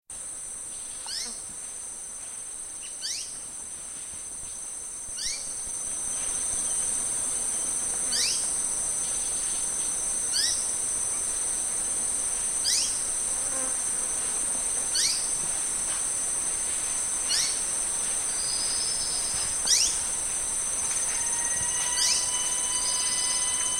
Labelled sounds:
McGregor's Cuckooshrike (Malindangia mcgregori)
- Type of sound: call
- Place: Mindanao; Mt. Kitanglad, Philippines
- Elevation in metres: 1600
- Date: 2010-04-16
- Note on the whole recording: Previously published on AVoCet as AV10666. Certainty: 100%. ID determined by: not specifically indicated; recordist normally sees birds recorded and indicates if any question; matches XC 39763. GPS: estimate from Google Earth